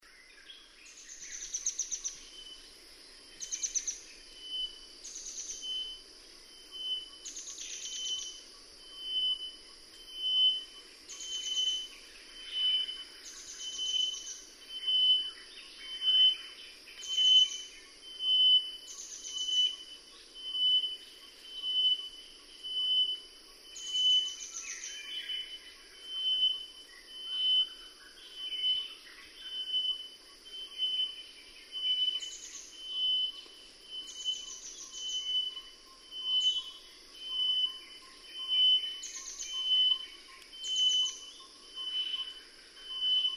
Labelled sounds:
Black-faced Rufous Warbler (Bathmocercus rufus)
- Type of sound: song
- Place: Buhoma, Bwindi Impenetrable Forest, Uganda
- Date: 2022-06-26 09:00